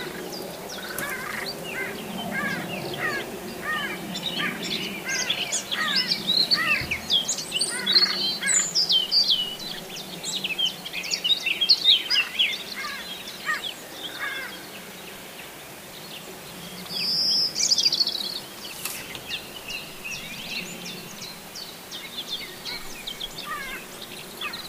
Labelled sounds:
Eurasian Jay (Garrulus glandarius)
- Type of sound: call